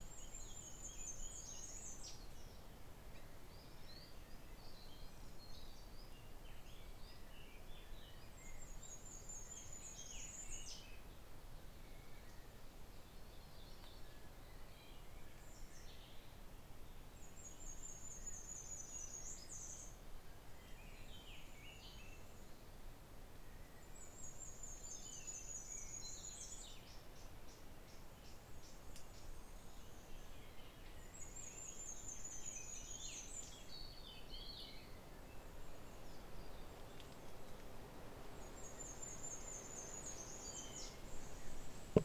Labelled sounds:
Goldcrest (Regulus regulus)
- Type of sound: song
- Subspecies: sanctaemariae
- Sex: male
- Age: adult
- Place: Barreiro da Faneca, Vila do Porto, Azores, Portugal
- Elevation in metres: 220
- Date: 2023-04-30 14:12